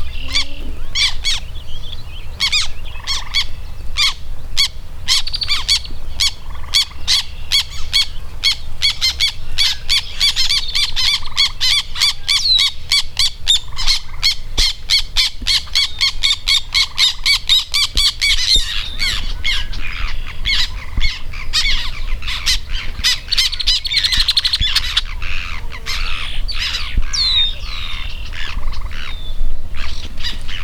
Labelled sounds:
Black Tern (Chlidonias niger)
- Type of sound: call